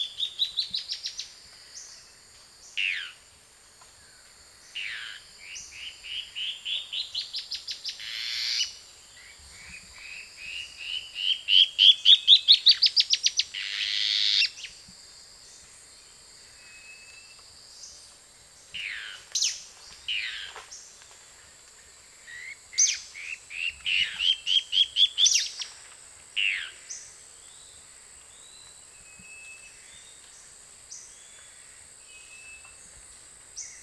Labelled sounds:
Dusky-throated Antshrike (Thamnomanes ardesiacus)